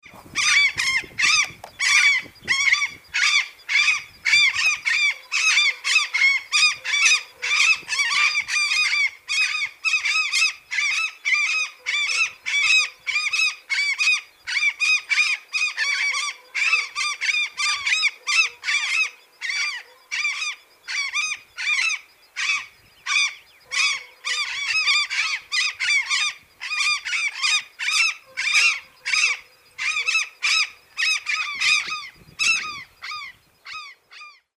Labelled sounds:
Azure Jay (Cyanocorax caeruleus)
- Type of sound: flight call, song
- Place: Bom Jardim da Serra, Bom Jardim da Serra, Santa Catarina, Brazil
- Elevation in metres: 1400
- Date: 2014-11-18 09:00